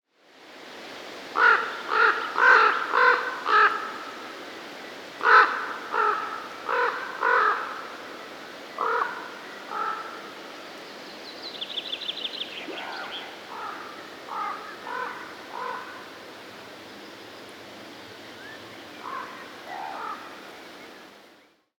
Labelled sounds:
Northern Raven (Corvus corax)
- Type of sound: call
- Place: Sala Municipality, Västmanland County, Sweden
- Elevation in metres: 60
- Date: 2022-06-06 19:30